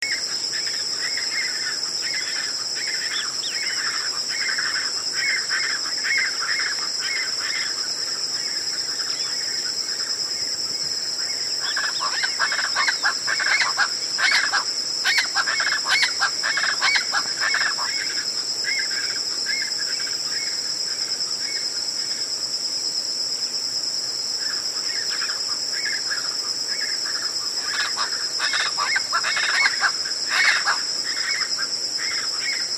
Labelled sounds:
Scaled Chachalaca (Ortalis squamata)
- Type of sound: call
- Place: Araranguá, Araranguá, Santa Catarina, Brazil
- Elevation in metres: 10
- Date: 2012-02-10 07:00